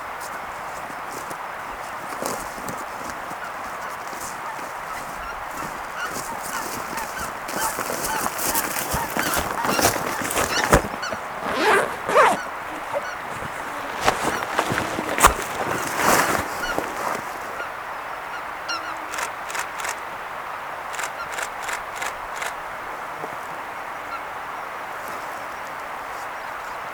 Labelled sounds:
Lesser White-fronted Goose (Anser erythropus)